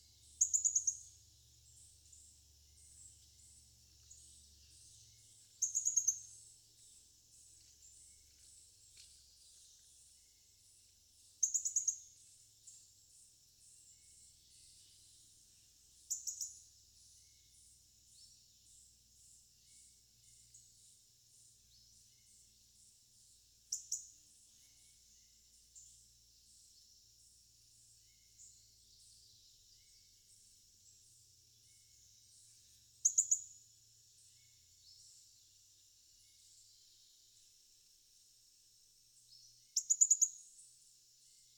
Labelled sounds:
Red-headed Tanager (Piranga erythrocephala)
- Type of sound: song
- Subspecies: candida
- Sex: male
- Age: adult, uncertain
- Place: Concordia Municipality, Sinaloa, Mexico
- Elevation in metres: 2000
- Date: 2020-07-10 10:00